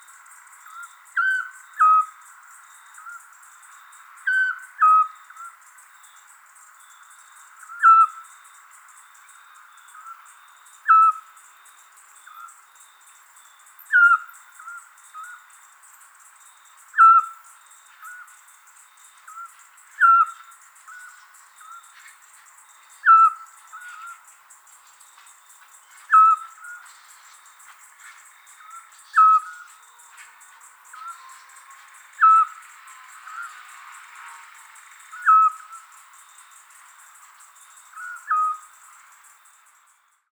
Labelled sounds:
Eurasian Scops Owl (Otus scops)
- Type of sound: song